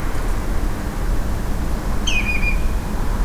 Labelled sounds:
Common Redshank (Tringa totanus)
- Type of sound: nocturnal flight call
- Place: La Roche-sur-Yon, Vendée, Pays de la Loire, France
- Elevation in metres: 60
- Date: 2020-06-12 04:28
- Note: SM4 Pre-Amp 26 dB Gain 16 dB